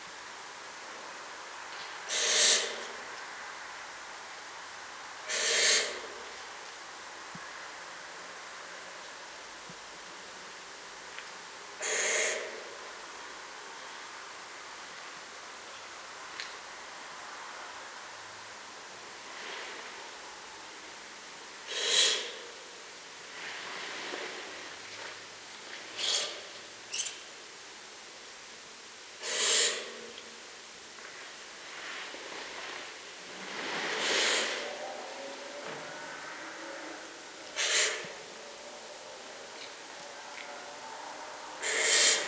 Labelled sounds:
Western Barn Owl (Tyto alba)
- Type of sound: begging call
- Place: Senlisse, Yvelines, Île-de-France, France
- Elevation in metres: 170
- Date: 2019-05-26 02:00